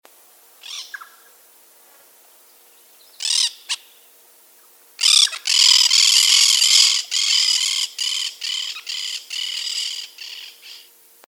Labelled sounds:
Monk Parakeet (Myiopsitta monachus)
- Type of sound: call
- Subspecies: cotorra
- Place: Agua Blanca, Santa Cruz, Bolivia
- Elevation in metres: 500
- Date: 2001-09-25 12:00